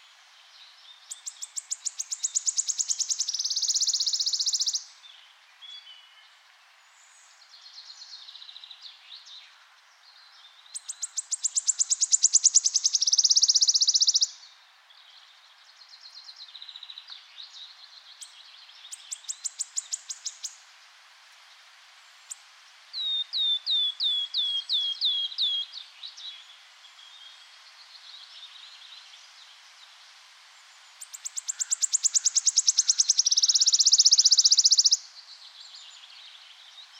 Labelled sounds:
Wood Warbler (Phylloscopus sibilatrix)
- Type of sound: song